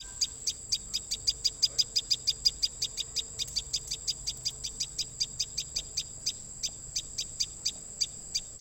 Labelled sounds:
Common Tailorbird (Orthotomus sutorius)
- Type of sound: song
- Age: adult
- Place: Dhikuli, Nainital, Uttarakhand, India
- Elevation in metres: 420
- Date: 2019-09-20 15:24